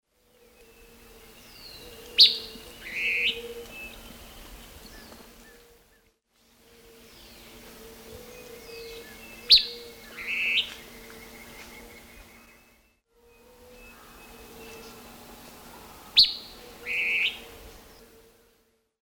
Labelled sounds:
Pacific Elaenia (Myiopagis subplacens)
- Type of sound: call
- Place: Loja: Macará-Zapotillo road, Ecuador
- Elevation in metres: 600